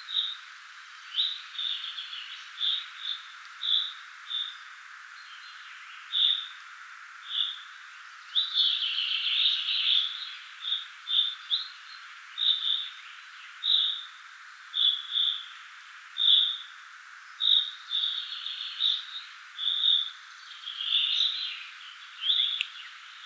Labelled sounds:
Common Chaffinch (Fringilla coelebs)